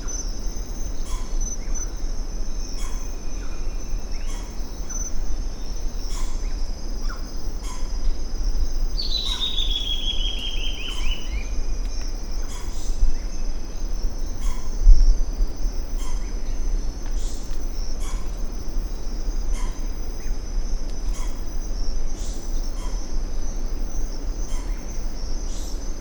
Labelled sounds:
Stresemann's Bristlefront (Merulaxis stresemanni)
- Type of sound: call